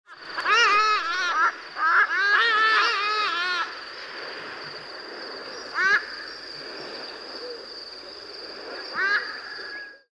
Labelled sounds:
Hadada Ibis (Bostrychia hagedash)
- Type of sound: call
- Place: Simbo resort, Lake Langano, Ethiopia
- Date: 2015-12-08 6:30